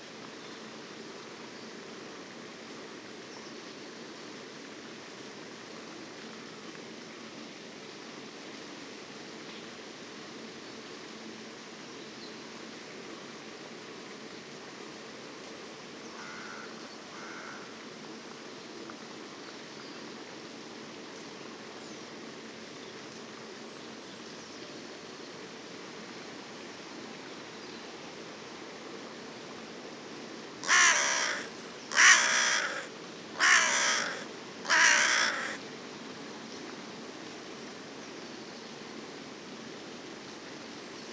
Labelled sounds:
Carrion Crow (Corvus corone)
- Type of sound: call